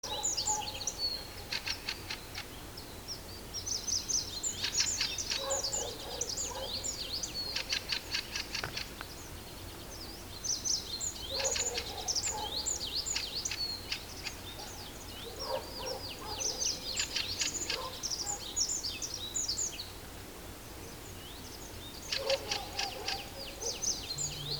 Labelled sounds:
Fieldfare (Turdus pilaris)
- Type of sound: call
- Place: Khonuu, Momskiy Natsional'nyy Ulus, Respublika Sakha (Yakutiya), Russian Federation
- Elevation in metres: 190
- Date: 2021-06-05 01:00